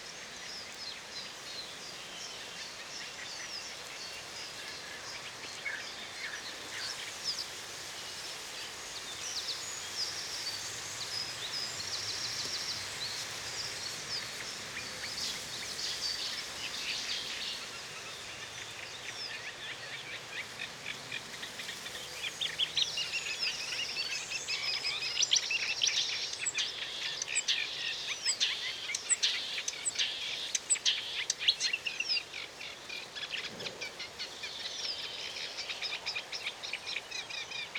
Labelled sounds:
Marsh Warbler (Acrocephalus palustris)
- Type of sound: song